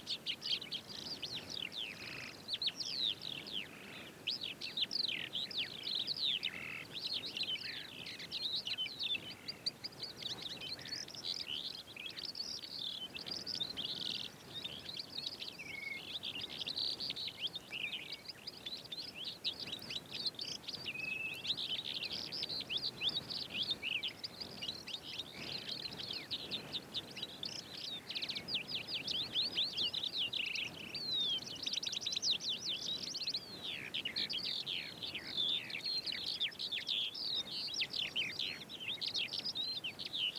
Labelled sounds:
Calandra Lark (Melanocorypha calandra)